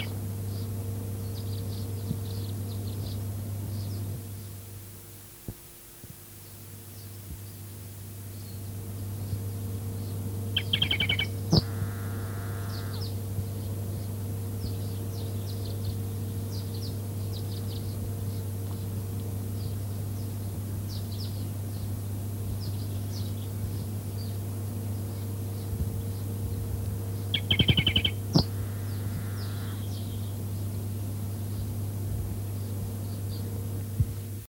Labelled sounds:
Woodpecker Finch (Camarhynchus pallidus)
- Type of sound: song